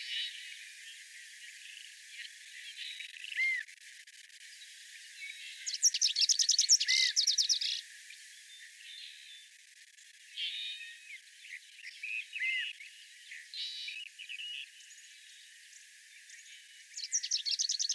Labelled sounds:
Rufous-crowned Sparrow (Aimophila ruficeps)
- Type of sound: song